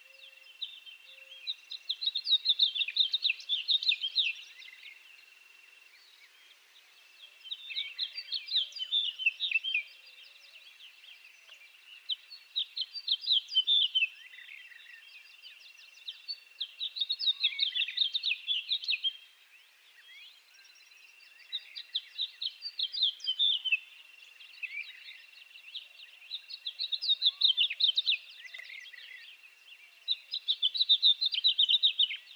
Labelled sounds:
House Finch (Haemorhous mexicanus)